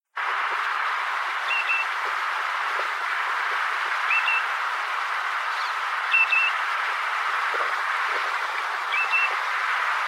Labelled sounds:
Loggerhead Shrike (Lanius ludovicianus)
- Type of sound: call
- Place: Wenima Wildlife Area, Apache County, Arizona, United States
- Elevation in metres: 2000
- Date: 2015-02-11 10:30